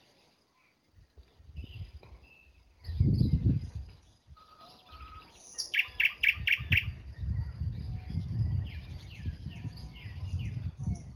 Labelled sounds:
Thrush Nightingale (Luscinia luscinia)
- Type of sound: song